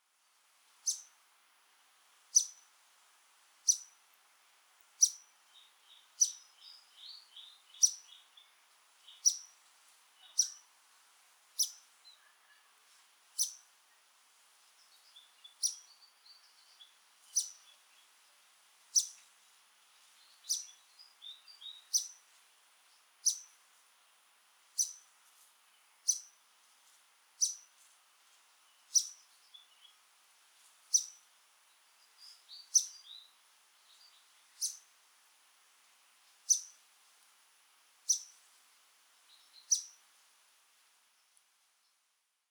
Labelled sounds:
Brown-throated Sunbird (Anthreptes malacensis)
- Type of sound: begging call
- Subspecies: malacensis
- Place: Singapore Gardens by the Bay, Singapore
- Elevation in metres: 10
- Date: 2022-06-29 11:30
- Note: A juv. begging while perched in a tree